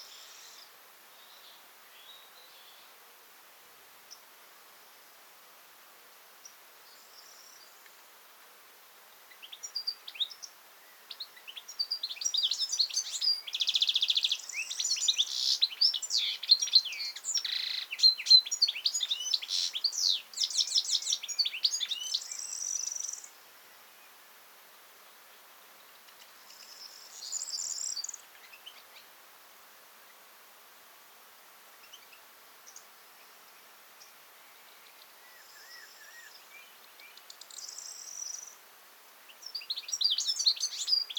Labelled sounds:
European Goldfinch (Carduelis carduelis)
- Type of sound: song